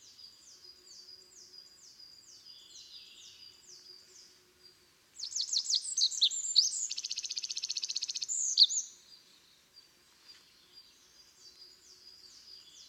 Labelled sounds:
Olive-backed Pipit (Anthus hodgsoni)
- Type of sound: song